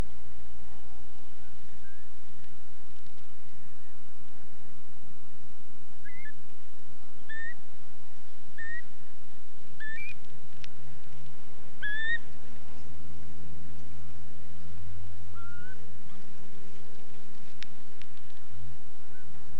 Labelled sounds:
Eurasian Curlew (Numenius arquata)
- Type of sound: nocturnal flight call
- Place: Tacumshane, Wexford, County Wexford, Ireland
- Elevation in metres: 0
- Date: 2022-06-18 07:30